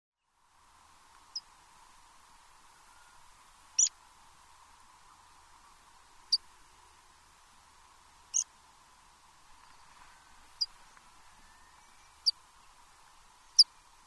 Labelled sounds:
Water Pipit (Anthus spinoletta)
- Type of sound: call
- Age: adult
- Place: Stepantsminda - south east side, Georgia
- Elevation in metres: 1800
- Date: 2022-05-13 09:30